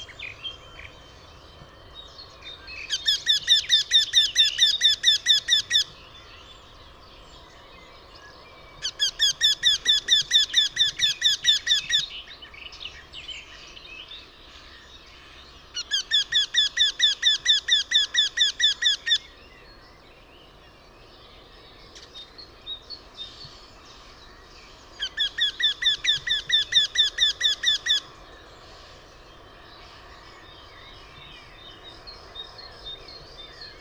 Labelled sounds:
Eurasian Wryneck (Jynx torquilla)
- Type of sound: song